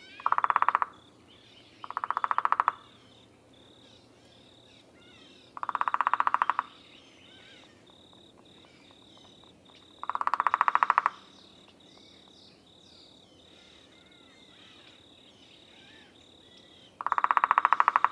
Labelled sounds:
Downy Woodpecker (Dryobates pubescens)
- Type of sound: drumming